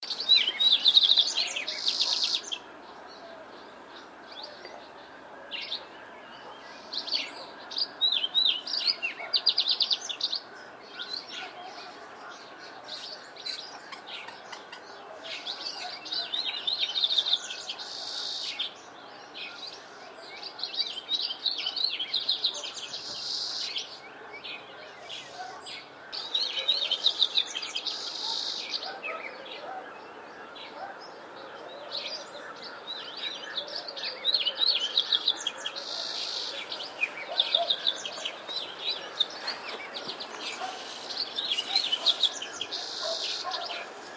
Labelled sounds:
Streaky-headed Seedeater (Crithagra gularis)
- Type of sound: song
- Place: Grahamstown, Western District, Eastern Cape, South Africa
- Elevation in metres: 600
- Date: 2016-10-18 09:30
- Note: A bird heard calling from the top of a tree in a suburban garden